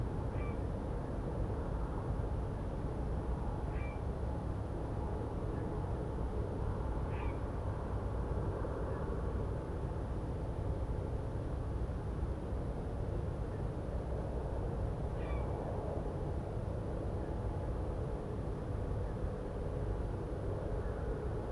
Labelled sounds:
Grey Heron (Ardea cinerea)
- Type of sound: nocturnal flight call
- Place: Bodegraven, Bodegraven-Reeuwijk, Zuid-Holland, Netherlands
- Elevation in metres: 0
- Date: 2021-03-23 1:52